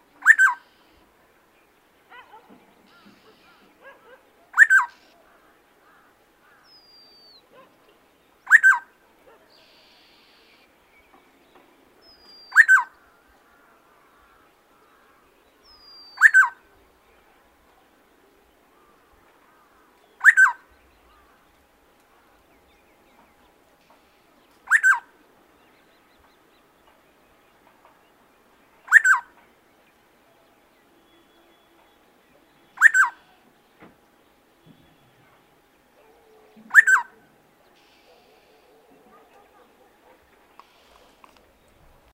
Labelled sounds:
Rusty-cheeked Scimitar Babbler (Erythrogenys erythrogenys)
- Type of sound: song